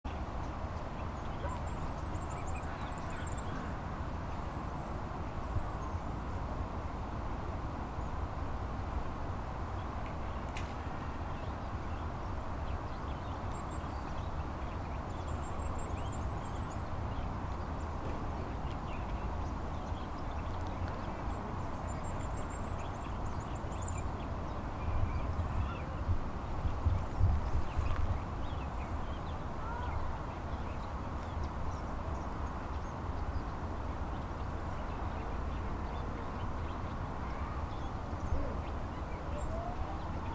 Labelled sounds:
Common Firecrest (Regulus ignicapilla)
- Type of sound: call, song
- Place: parque del alamillo, sevilla, andalucía, Spain
- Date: 2014-11-18